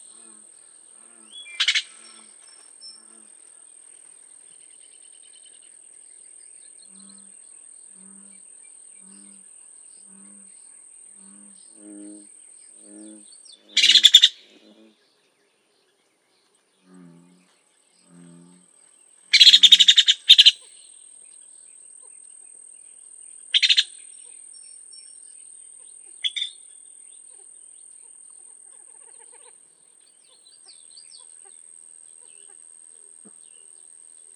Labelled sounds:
Great-tailed Grackle (Quiscalus mexicanus)